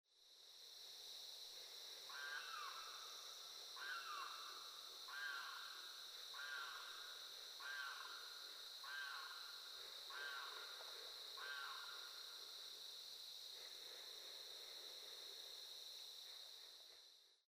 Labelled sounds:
Limpkin (Aramus guarauna)
- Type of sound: call
- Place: Ochopee, Collier County, Florida, United States
- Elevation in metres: 0
- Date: 2022-02-26 03:42